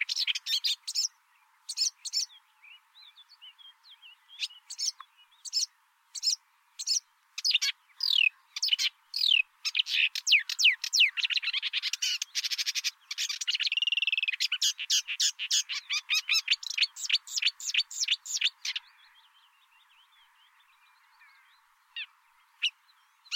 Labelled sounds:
Marsh Warbler (Acrocephalus palustris)
- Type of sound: song